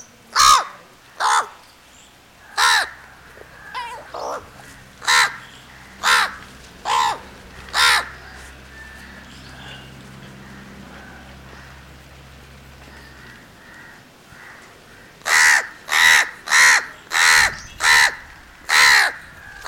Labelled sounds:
House Crow (Corvus splendens)
- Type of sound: call